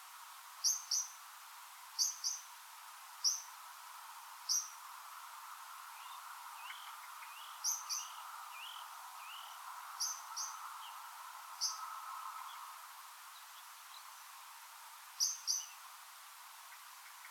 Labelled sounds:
Common Blackbird (Turdus merula)